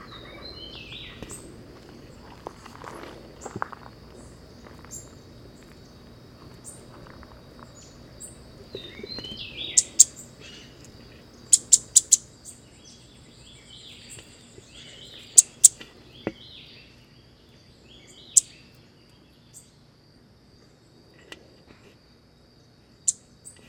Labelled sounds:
Black-and-white Warbler (Mniotilta varia)
- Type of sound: call